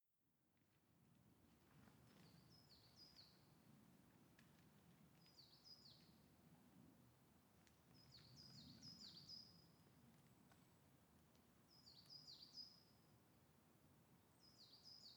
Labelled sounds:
Coal Tit (Periparus ater)
- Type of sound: song
- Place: Naturpark Stromberg-Heuchelberg, Baden-Württemberg, Germany
- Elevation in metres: 300
- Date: 2016-10-01 13:45
- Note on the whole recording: Coniferous forest